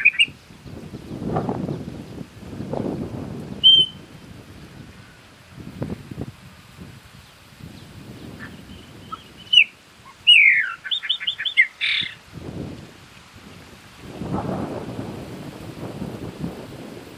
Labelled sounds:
Chopi Blackbird (Gnorimopsar chopi)
- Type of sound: song